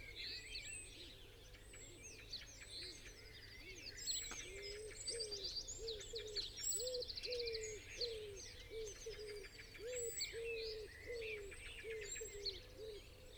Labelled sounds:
Common Blackbird (Turdus merula)